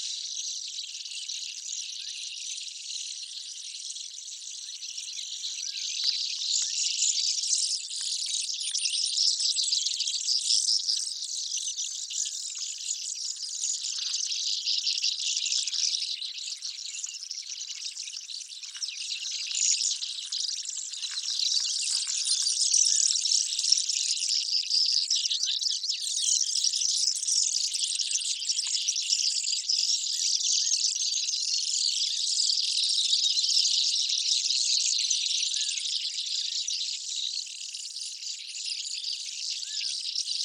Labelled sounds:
Brewer's Sparrow (Spizella breweri)